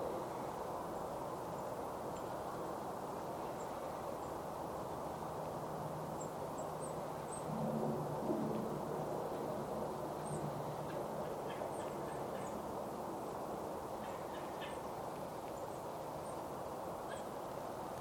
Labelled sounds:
Red-bellied Woodpecker (Melanerpes carolinus)
- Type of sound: call